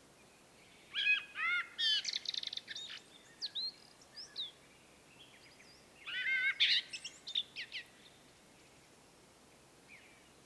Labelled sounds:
Common Blackbird (Turdus merula)
- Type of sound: song